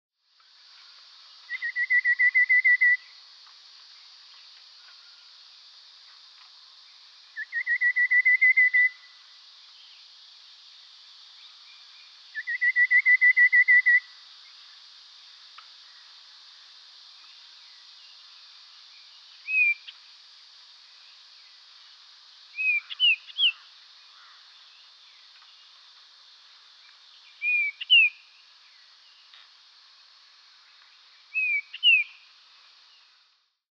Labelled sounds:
Common Iora (Aegithina tiphia)
- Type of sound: song
- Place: Mysore-Ooty Rooad, The Nilgiris County, Tamil Nadu, India
- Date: 2017-04-18 12:00